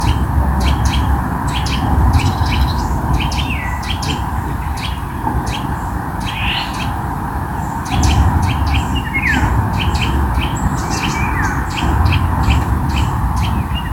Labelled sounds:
Eurasian Nuthatch (Sitta europaea)
- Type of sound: call
- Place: Osijek, Općina Osijek, Osječko-baranjska županija, Croatia
- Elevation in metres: 30
- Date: 2021-07-17 08:00